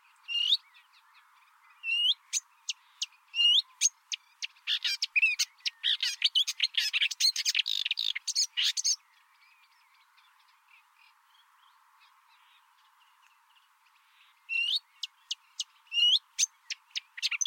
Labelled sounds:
Marsh Warbler (Acrocephalus palustris)
- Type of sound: song